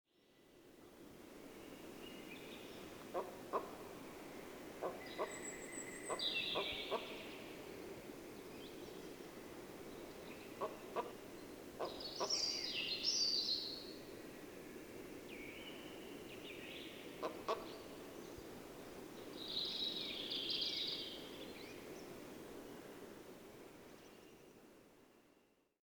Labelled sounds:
Western Capercaillie (Tetrao urogallus)
- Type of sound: call
- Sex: female
- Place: Yremossen, Hjo, Västergötland, Sweden
- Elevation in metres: 220
- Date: 2013-05-03 04:24